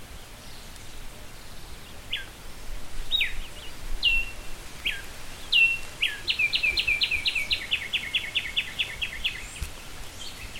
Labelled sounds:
Black-striped Sparrow (Arremonops conirostris)
- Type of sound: song